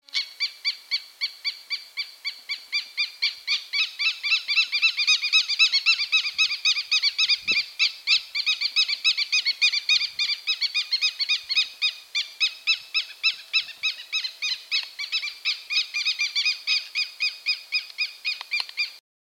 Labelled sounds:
Southern Lapwing (Vanellus chilensis)
- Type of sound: song
- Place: Belo Oriente, Minas Gerais, Brazil
- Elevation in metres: 260
- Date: 2014-03-08 16:00